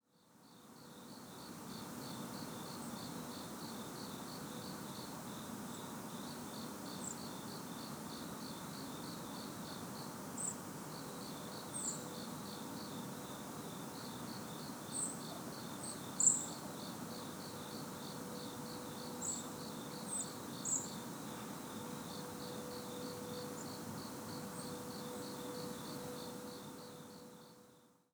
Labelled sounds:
Pale Thrush (Turdus pallidus)
- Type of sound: call, nocturnal flight call
- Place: Tianlin Community, Shanghai, China
- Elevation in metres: 10
- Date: 2022-11-09 04:15